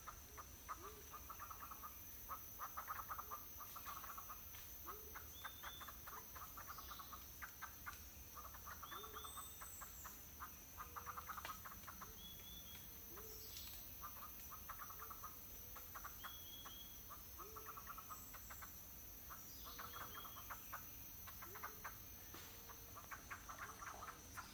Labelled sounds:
Song Wren (Cyphorhinus phaeocephalus)
- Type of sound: call
- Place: Centenario Fragment (Restricted), Panama
- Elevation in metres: 180
- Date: 2021-04-12 09:00
- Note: Four individuals calling together on alert when I approached them. 2-4 m away and low to the ground